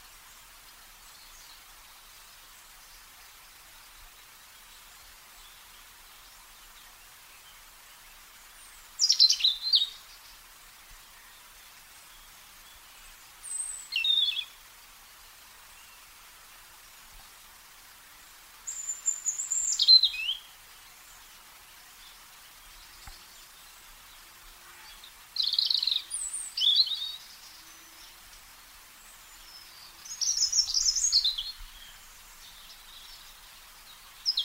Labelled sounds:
European Robin (Erithacus rubecula)
- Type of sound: song